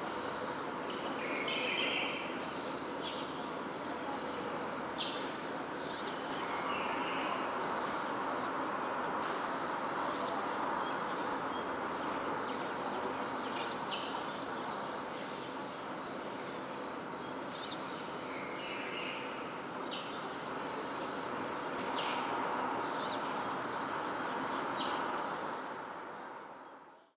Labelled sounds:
Brambling (Fringilla montifringilla)
- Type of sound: call